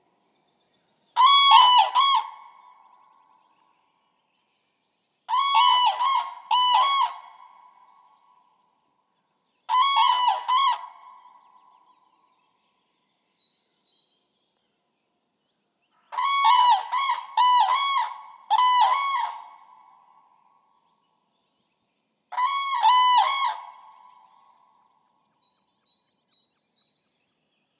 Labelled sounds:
Common Crane (Grus grus)
- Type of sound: call
- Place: Stora Holmsjön, Borlänge, Sweden
- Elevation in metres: 110
- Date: 2020-05-09 06:12
- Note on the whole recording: Two birds in the wetland close to the river